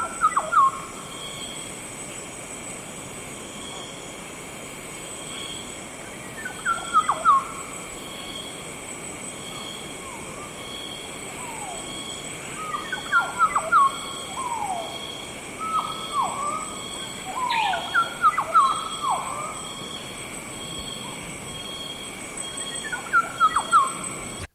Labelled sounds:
Brown Oriole (Oriolus szalayi)
- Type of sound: song